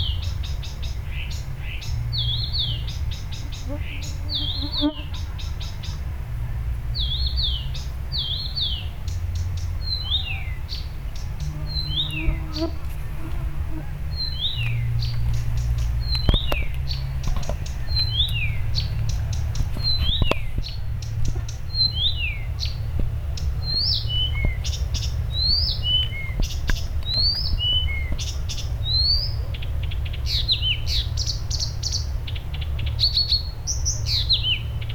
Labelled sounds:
Blyth's Reed Warbler (Acrocephalus dumetorum)
- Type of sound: song